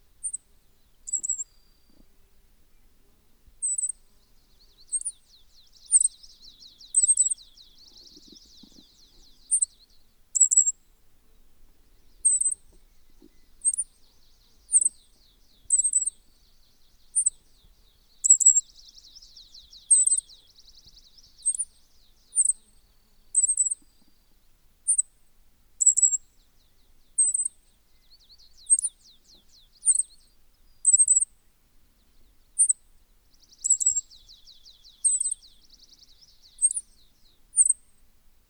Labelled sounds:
Black-masked Finch (Coryphaspiza melanotis)